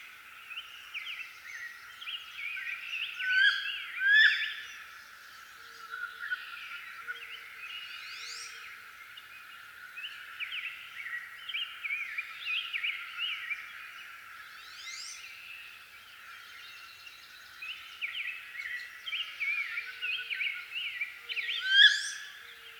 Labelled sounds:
Wood Duck (Aix sponsa)